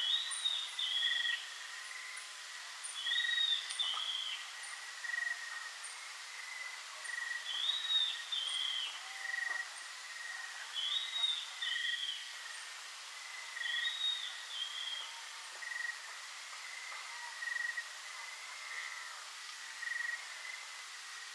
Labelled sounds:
Montane Nightjar (Caprimulgus poliocephalus)
- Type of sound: song